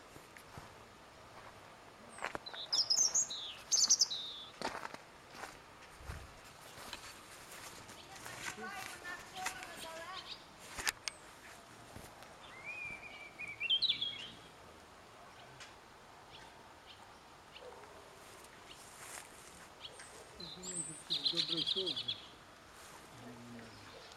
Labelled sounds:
European Robin (Erithacus rubecula)
- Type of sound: song